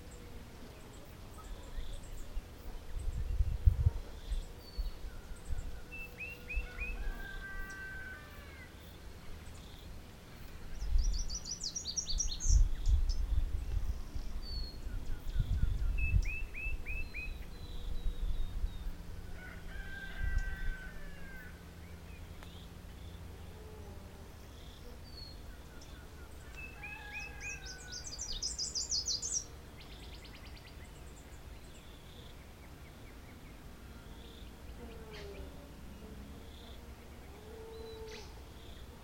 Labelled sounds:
Chestnut-capped Warbler (Basileuterus delattrii)